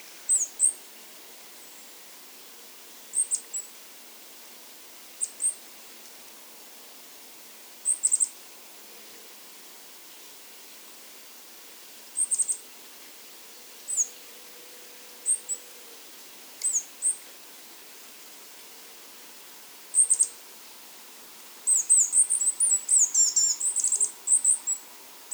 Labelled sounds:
Coal Tit (Periparus ater)